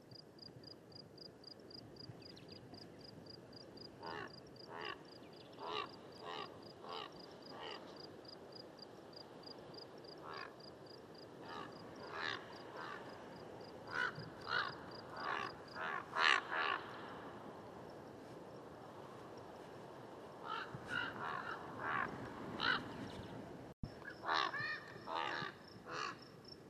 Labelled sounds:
Northern Raven (Corvus corax)
- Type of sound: call